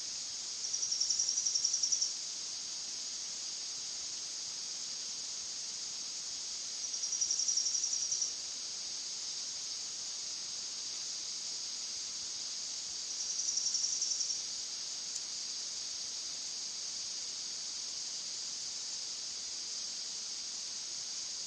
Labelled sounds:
Temminck's Seedeater (Sporophila falcirostris)
- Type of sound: song